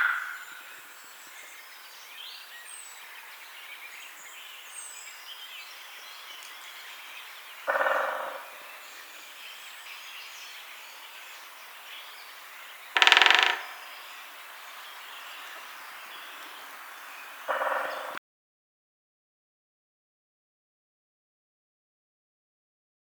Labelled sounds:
Great Spotted Woodpecker (Dendrocopos major)